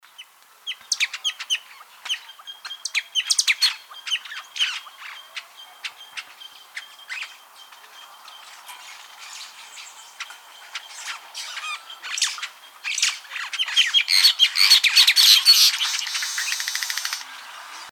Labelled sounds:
Village Weaver (Ploceus cucullatus)
- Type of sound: song
- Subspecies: bohndorffi
- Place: Sandia Lodge nr Lake Baringo, Kenya
- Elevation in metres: 1000
- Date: 2018-11-19 15:15